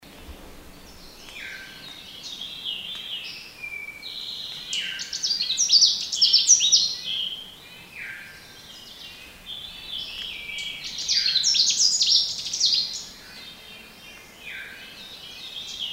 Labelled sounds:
Canada Warbler (Cardellina canadensis)
- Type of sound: song
- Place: Cherohala Skyway, North River Rd, Cherokee National Forest, North Carolina, United States
- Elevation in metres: 1100
- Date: 2012-06-04
- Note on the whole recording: Singing from thick Rhododendron cover